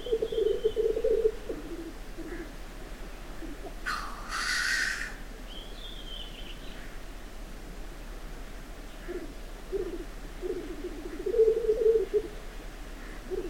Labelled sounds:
Black Grouse (Lyrurus tetrix)